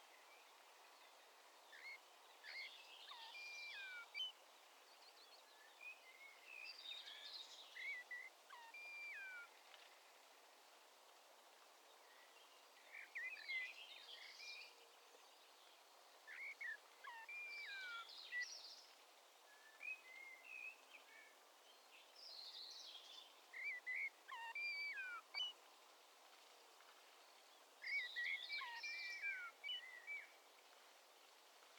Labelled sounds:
Common Blackbird (Turdus merula)